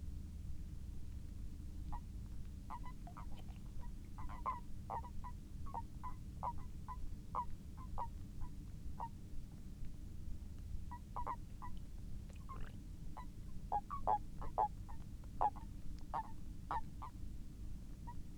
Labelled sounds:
Common Toad (Bufo bufo)
- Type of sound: advertisement call